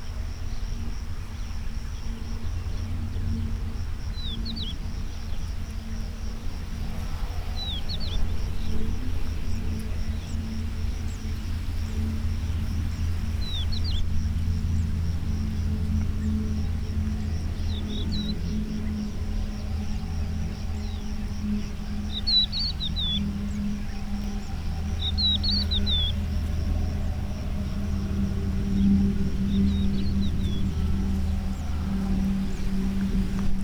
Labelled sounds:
Crested Lark (Galerida cristata)
- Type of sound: song
- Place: Mas d'Agon, Camargue, France
- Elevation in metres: 0
- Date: 2023-07-09 09:30